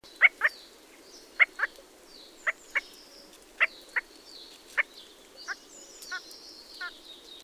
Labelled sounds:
Little Crake (Zapornia parva)
- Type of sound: call
- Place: Klesiv, Sarnens'kyi district, Rivnens'ka oblast, Ukraine
- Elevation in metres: 150
- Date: 2015-05-03 18:00